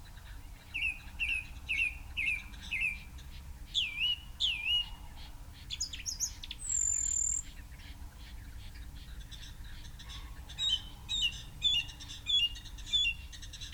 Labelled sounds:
Song Thrush (Turdus philomelos)
- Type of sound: song